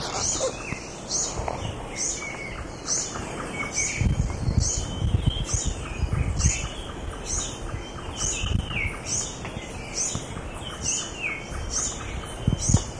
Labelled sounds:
Hooded Mountain Tanager (Buthraupis montana)
- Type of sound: dawn song, song
- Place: Sumaco Camp 2, Orellana Province, Ecuador
- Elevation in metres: 2500
- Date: 2004-04-12 06:00